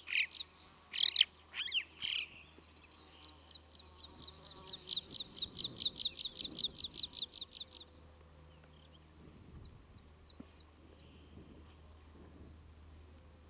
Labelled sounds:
Alpine Chough (Pyrrhocorax graculus)